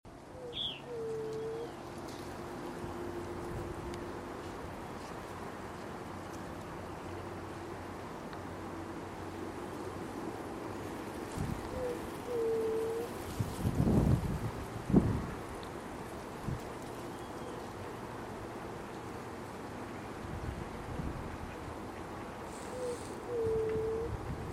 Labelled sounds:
White-tipped Dove (Leptotila verreauxi)
- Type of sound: song
- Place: Argentina Buenos Aires, Autonomous City of Buenos Aires, Argentina
- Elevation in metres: 10
- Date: 2012-08-04 09:00